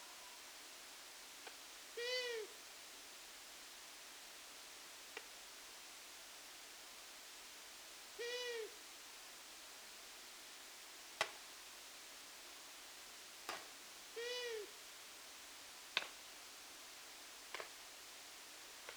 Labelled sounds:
Long-eared Owl (Asio otus)
- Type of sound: song
- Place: Hov, Uppsala, Uppsala län, Sweden
- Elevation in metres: 30
- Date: 2024-03-20 02:35